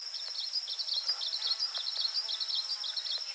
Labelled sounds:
Red-faced Crombec (Sylvietta whytii)
- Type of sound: call, song
- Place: Lake Chala, Tanzania
- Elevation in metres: 950
- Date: 2011-11-26 08:00
- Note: Zoom H4n Røde VideoMic. Thanks to Isaac Kilusu and David Moyer for help with ID!